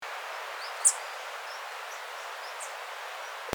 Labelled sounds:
Red-shouldered Tanager (Tachyphonus phoenicius)
- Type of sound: flight call
- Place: Rio Kukenan camp on the way to Cerro Roraima, Bolivar, Venezuela
- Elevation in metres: 1500
- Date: 2008-07-07 06:30
- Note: call as a bird flew from a fruiting tree